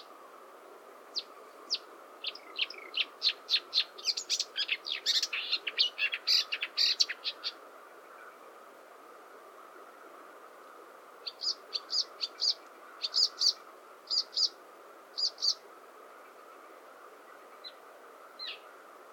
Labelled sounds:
Marsh Warbler (Acrocephalus palustris)
- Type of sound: song